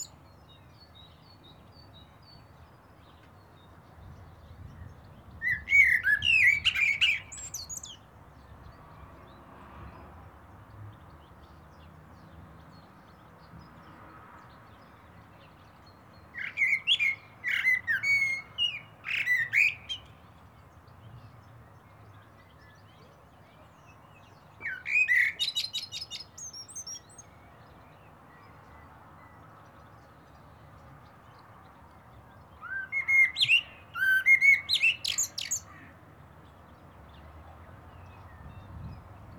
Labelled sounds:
Common Blackbird (Turdus merula)
- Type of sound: song